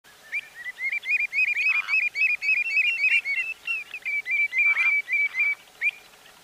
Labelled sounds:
Common Redshank (Tringa totanus)
- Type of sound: song
- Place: salinas de bonanza, sanlúcar de barrameda, cádiz, andalucía, Spain
- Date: 2016-08-07